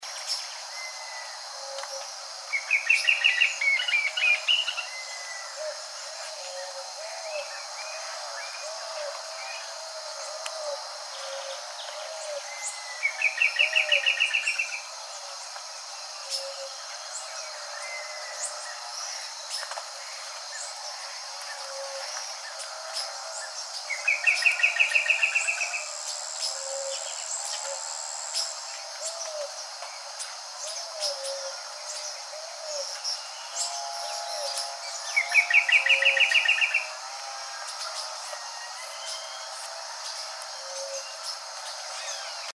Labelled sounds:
Dusky Antbird (Cercomacroides tyrannina)
- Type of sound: song
- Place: Solano, Caquetá, Colombia
- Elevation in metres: 200
- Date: 2020-12-15 10:00